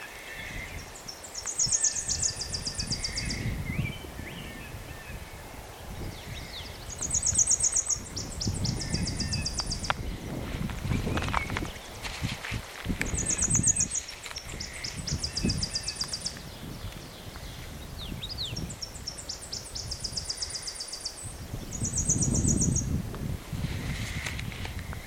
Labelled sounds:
Cape May Warbler (Setophaga tigrina)
- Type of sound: song
- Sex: male
- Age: adult
- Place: Three Lakes, Oneida County, Wisconsin, United States
- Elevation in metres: 500
- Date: 2022-05-17 07:05
- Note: Bird singing from conifers in mixed woodland and bog